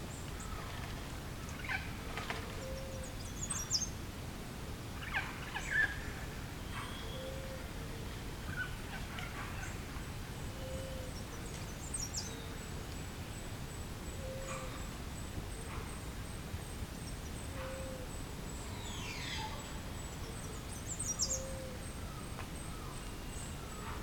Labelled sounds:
White-lored Warbler (Myiothlypis conspicillata)
- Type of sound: call
- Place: San Lorenzo road, Santa Marta mountains, Magdalena, Colombia
- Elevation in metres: 2200
- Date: 2016-04-04 07:00